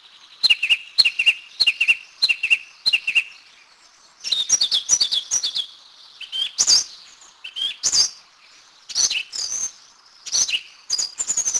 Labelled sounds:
Song Thrush (Turdus philomelos)
- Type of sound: song